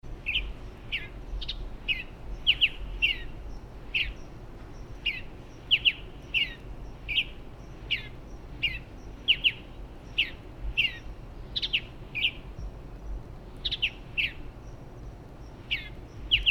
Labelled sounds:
Western Bluebird (Sialia mexicana)
- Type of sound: song
- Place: Moraga, Contra Costa County, California, United States
- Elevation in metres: 160
- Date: 2015-04-25 05:37
- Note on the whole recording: Pre-dawn song. Song given from about 30 feet up, in a native Northern California Black Walnut (Juglans hindsii) at the Moraga Ranch, to the east of the Safeway. Bird was viewed in silhouette only due to pre-dawn lighting and post rain lingering clouds. Change in amplitude due to the bird repeatedly flying to second location to sing, about 100 ft. away. This recording was edited on Audacity and filtered for background noise reduction